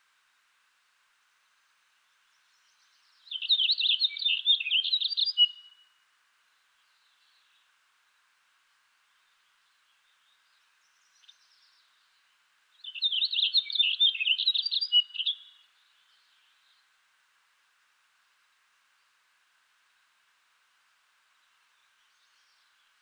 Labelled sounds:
Cassin's Finch (Haemorhous cassinii)
- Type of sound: song